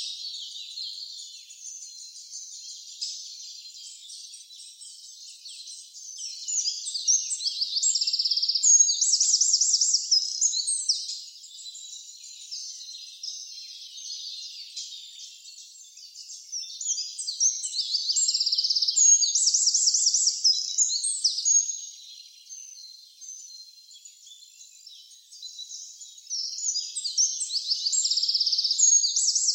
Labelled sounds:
Eurasian Wren (Troglodytes troglodytes)
- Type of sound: song